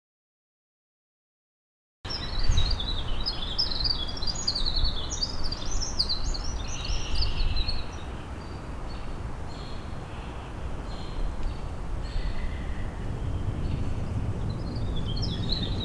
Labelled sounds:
Winter Wren (Troglodytes hiemalis)
- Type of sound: song
- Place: Swarthmore, Delaware County, Pennsylvania-Ogden Ave, United States
- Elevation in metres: 60
- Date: 2017-03-26 06:00